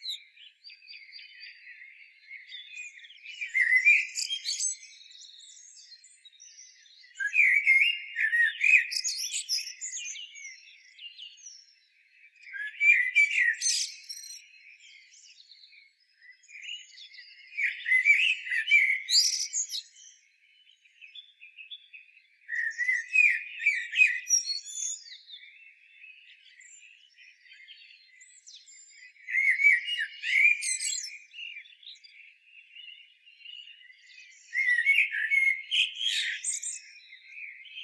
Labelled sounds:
Common Blackbird (Turdus merula)
- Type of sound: song